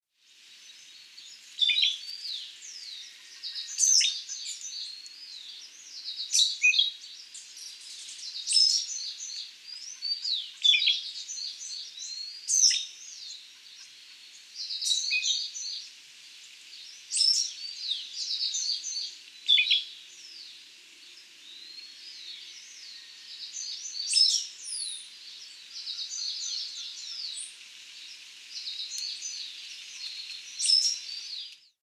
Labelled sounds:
Large-footed Finch (Pezopetes capitalis)
- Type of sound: song
- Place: Mirador de Quetzales, km70 Cerro de la Muerte, San José, Costa Rica
- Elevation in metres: 2750
- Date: 2010-03-18 05:40